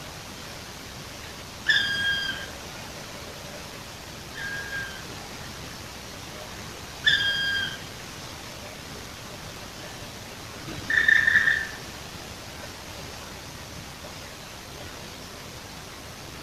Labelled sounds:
Black Woodpecker (Dryocopus martius)
- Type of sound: call